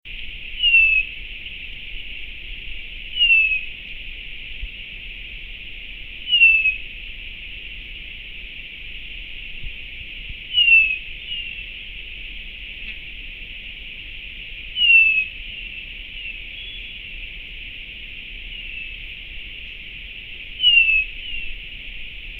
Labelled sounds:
Blue-naped Chlorophonia (Chlorophonia cyanea)
- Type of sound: call
- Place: Foz Rio Tigre, Guatambú, Santa Catarina, Brazil
- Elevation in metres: 350
- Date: 2010-04-13